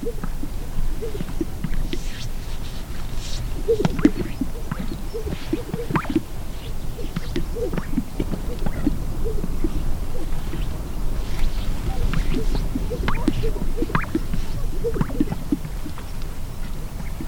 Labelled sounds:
Sage Grouse (Centrocercus urophasianus)
- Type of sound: song